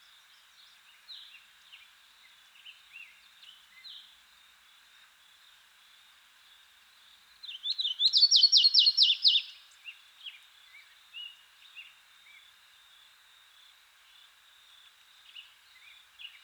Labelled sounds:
Painted Whitestart (Myioborus pictus)
- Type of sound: song